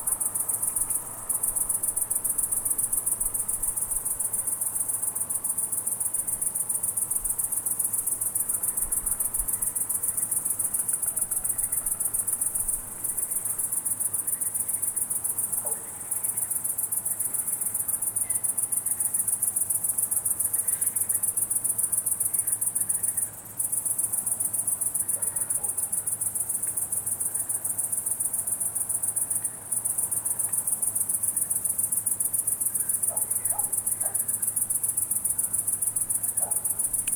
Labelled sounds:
Great Green Bush-cricket (Tettigonia viridissima)